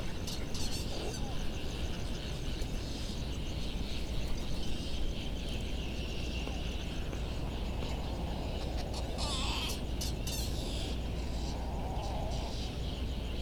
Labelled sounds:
Bonin Petrel (Pterodroma hypoleuca)